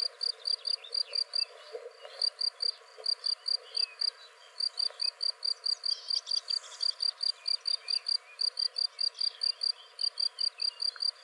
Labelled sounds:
Field Cricket (Gryllus campestris)
- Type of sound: song